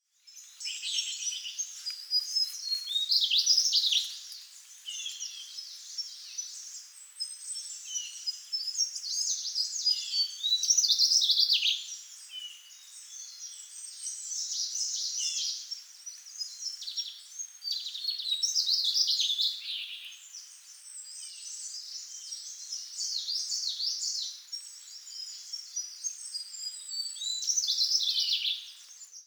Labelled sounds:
Slaty-bellied Tesia (Tesia olivea)
- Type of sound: song
- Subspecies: chiangmaiensis
- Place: Phou Sam Soum, Xiangkhouang, Laos
- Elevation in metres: 2200
- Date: 2023-04-22 10:00